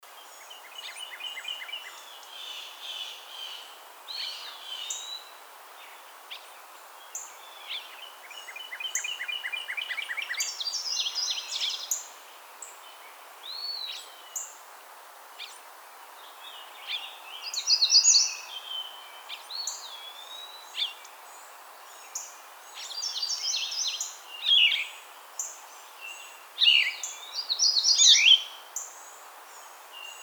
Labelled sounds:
Yellow-throated Vireo (Vireo flavifrons)
- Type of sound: call, song
- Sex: male
- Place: Elsen's Hill, DuPage County, Illinois, United States
- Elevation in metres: 240
- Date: 2016-05-26 07:14
- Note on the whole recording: The softer "chimp" calls heard throughout (e.g., 0:20 and 1:53) are given by this individual